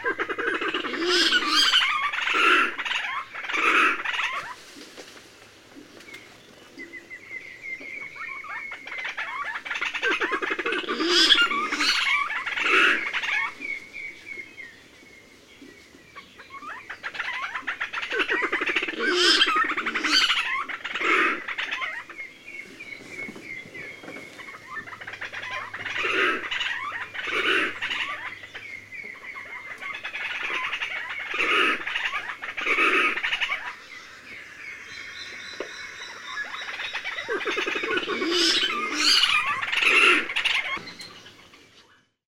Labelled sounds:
Black Crake (Zapornia flavirostra)
- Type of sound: call